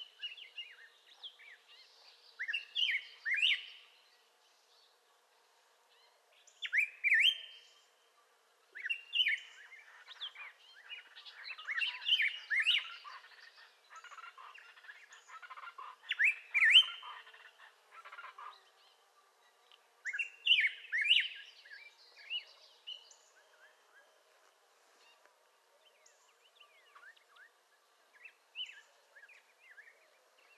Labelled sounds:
Yellow Grosbeak (Pheucticus chrysopeplus)